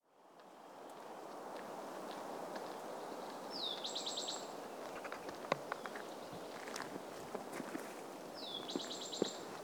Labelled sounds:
Cinnamon Bracken Warbler (Bradypterus cinnamomeus)
- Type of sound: song
- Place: Korogwe, Tanga, Tanzania
- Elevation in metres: 1800
- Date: 2012-10-28 11:30